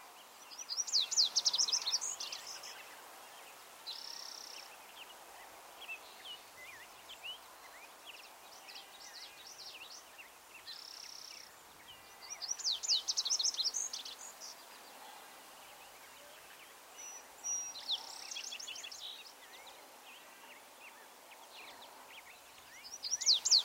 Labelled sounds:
Lazuli Bunting (Passerina amoena)
- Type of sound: song